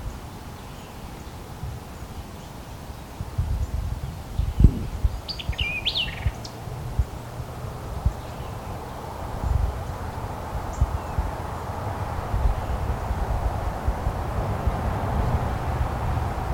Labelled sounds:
White-eyed Vireo (Vireo griseus)
- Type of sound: song